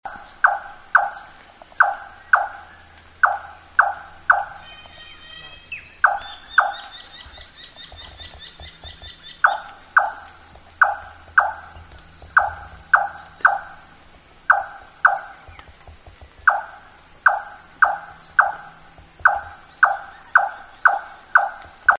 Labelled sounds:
Large-tailed Nightjar (Caprimulgus macrurus)
- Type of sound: song
- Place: Varirata National Park, National Capital District, Papua New Guinea
- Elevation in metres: 700
- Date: 2008-07-24 05:15